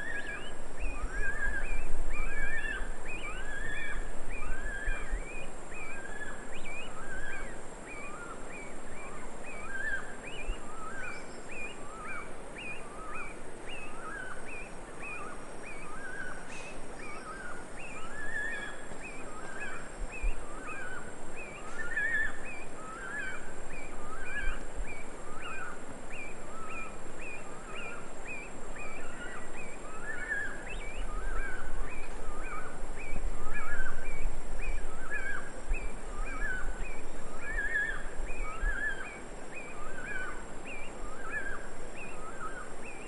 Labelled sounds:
Red-throated Piping Guan (Pipile cujubi)
- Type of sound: call